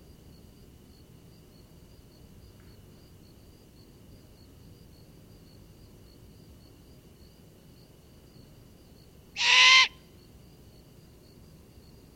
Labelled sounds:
Great Horned Owl (Bubo virginianus)
- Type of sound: begging call